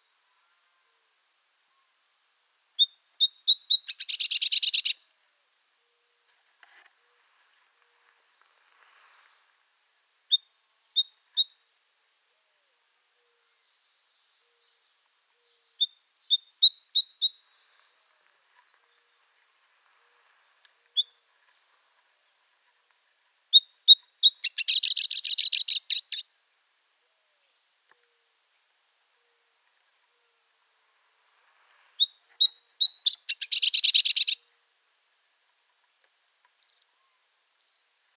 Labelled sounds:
Abert's Towhee (Melozone aberti)